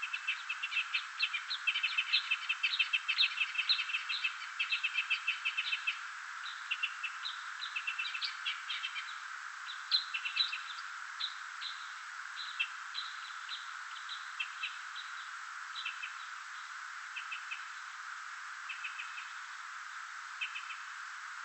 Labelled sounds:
Red Crossbill (Loxia curvirostra)